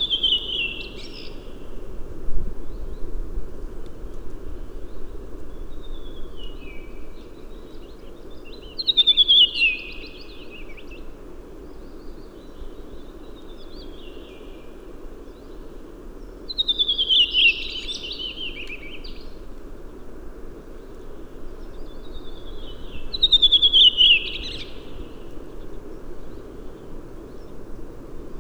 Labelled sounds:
Redwing (Turdus iliacus)